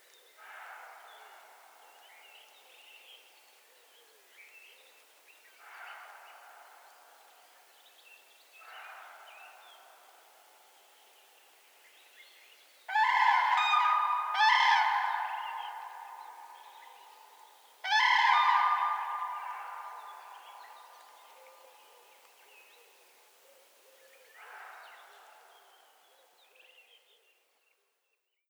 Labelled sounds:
Common Crane (Grus grus)